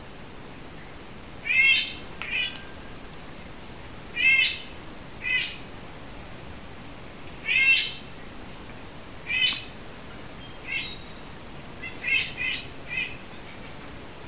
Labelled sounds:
Grey-eyed Bulbul (Iole propinqua)
- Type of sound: song
- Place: Doi Phu Kha National Park (near Tambon Phu Kha), Amphoe Pua, Chang Wat Nan, Thailand
- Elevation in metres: 1200
- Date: 2021-02-22 13:00